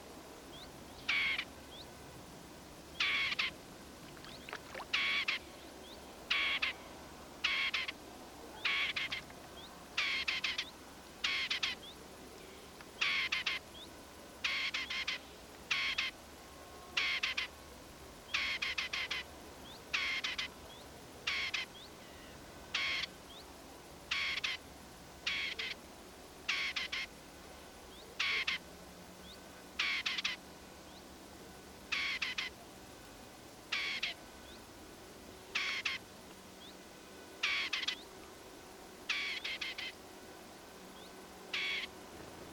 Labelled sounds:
Dartford Warbler (Curruca undata)
- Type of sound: call